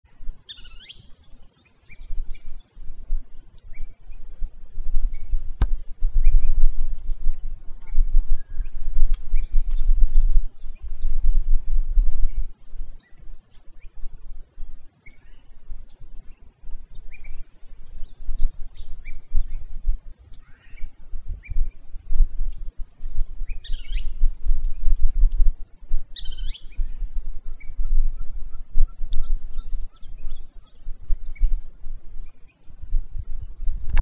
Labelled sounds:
Thick-billed Kingbird (Tyrannus crassirostris)
- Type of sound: call, song
- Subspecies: crassirostris
- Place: Zipolite, Oaxaca, Mexico
- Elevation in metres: 50
- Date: 2008-03-21 10:15